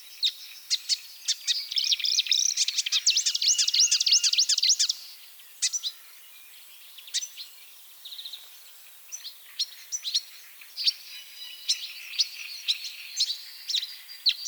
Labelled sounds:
Marsh Warbler (Acrocephalus palustris)
- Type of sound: song